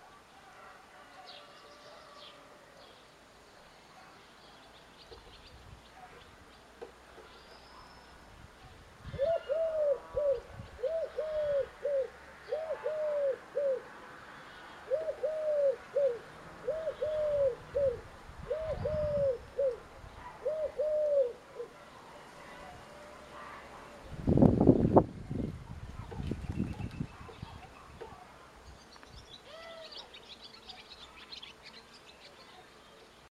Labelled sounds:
Eurasian Collared Dove (Streptopelia decaocto)
- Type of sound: song